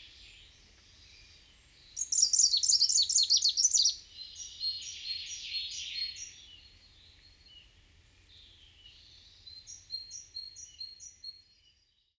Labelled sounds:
Greenish Warbler (Phylloscopus trochiloides)
- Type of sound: song